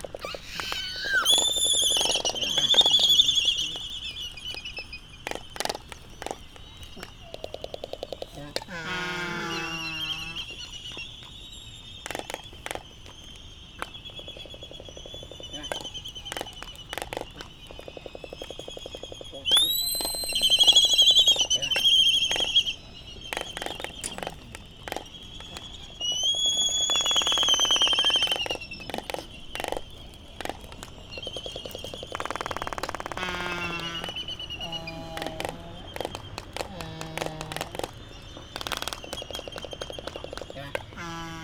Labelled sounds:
Laysan Albatross (Phoebastria immutabilis)
- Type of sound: call